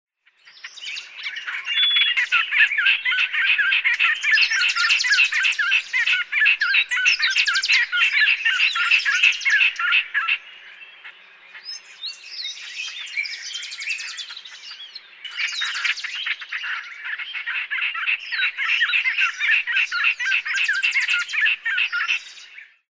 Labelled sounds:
Cabanis's Greenbul (Phyllastrephus cabanisi)
- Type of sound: song
- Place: Kasanka National Park, Northern Province, Zambia
- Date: 2016-09-22 05:30